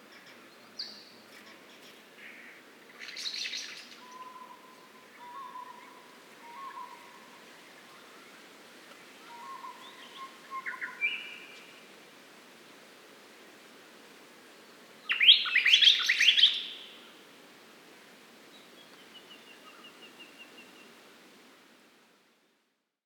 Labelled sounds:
White-plumed Honeyeater (Ptilotula penicillata)